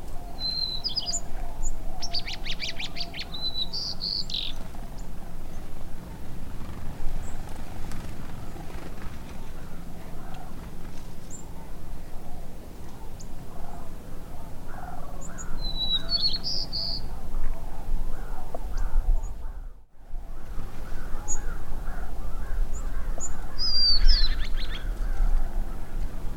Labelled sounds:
White-crowned Sparrow (Zonotrichia leucophrys)